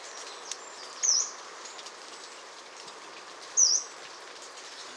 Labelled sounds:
Yellow-browed Warbler (Phylloscopus inornatus)
- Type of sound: call
- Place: Audinghen, Pas-de-Calais, Hauts-de-France, France
- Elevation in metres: 60
- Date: 2020-10-03 07:30